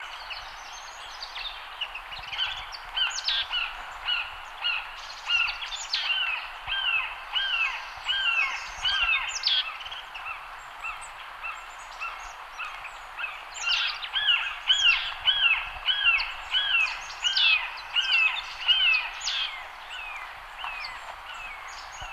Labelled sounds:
Red-shouldered Hawk (Buteo lineatus)
- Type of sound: call
- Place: Cuyamaca State Park, CA, United States
- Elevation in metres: 1000
- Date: 2007-02-20 11:10
- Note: ID certainty 100%. (Archiv. tape 500 side A track 501 seq. A)